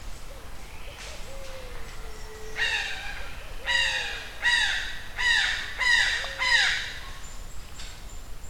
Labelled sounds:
Brown Jay (Psilorhinus morio)
- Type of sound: call
- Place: La Jungla, Los Tuxtlas, Vera Cruz, Mexico
- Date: 2003-04-05 17:00
- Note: ID certainty 100%. (Archiv. tape 161 side A track 6 seq. A)